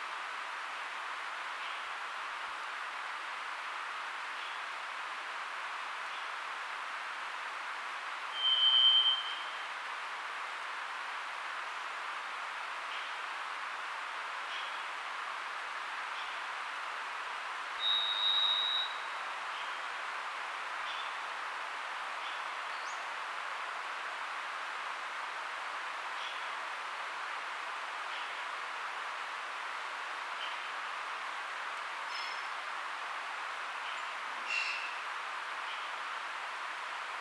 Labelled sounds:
Varied Thrush (Ixoreus naevius)
- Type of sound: song